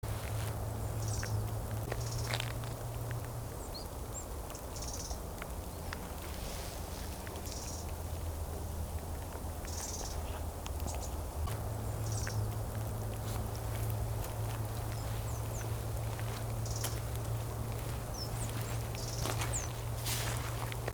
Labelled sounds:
Red-breasted Flycatcher (Ficedula parva)
- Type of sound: call
- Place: Cheboksary, gorod Cheboksary, Республика Чувашская - Чувашия, Russian Federation
- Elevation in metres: 190
- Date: 2013-10-01 14:00